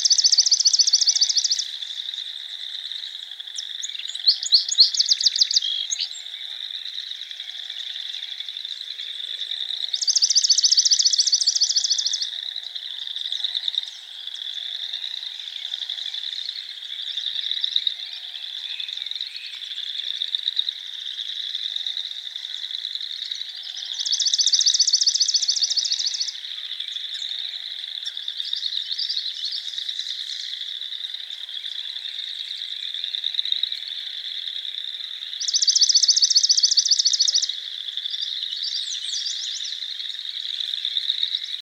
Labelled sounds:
Swamp Sparrow (Melospiza georgiana)
- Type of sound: song